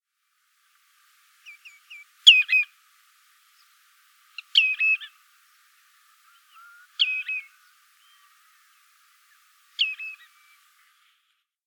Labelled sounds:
Common Redshank (Tringa totanus)
- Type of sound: flight call
- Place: Helmsand, Elpersbuettel, Dithmarschen, Germany
- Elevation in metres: 0
- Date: 2012-08-12
- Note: At the shore of the wadden sea